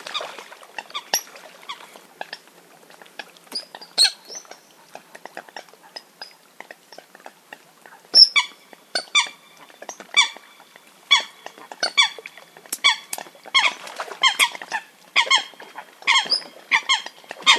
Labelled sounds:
Eurasian Coot (Fulica atra)
- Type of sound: call